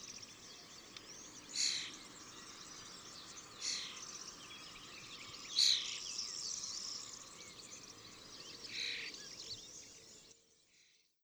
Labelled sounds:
Common Starling (Sturnus vulgaris)
- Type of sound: song